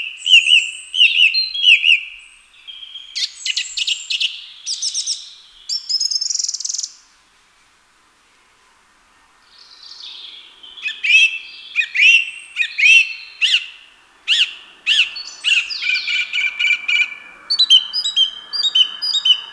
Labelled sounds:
Song Thrush (Turdus philomelos)
- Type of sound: song